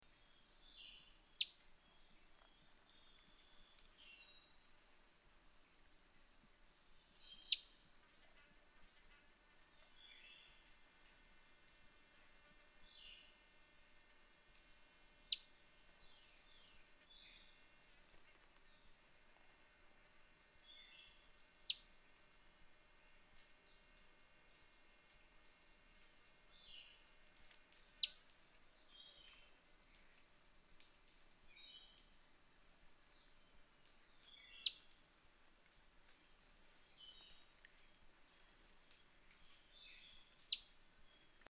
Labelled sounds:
Flavescent Flycatcher (Myiophobus flavicans)
- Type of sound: call
- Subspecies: flavicans
- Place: Santa Cecilia track, above Paquisha, Zamora-Chinchipe, Ecuador
- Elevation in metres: 1740
- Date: 2011-08-08 10:10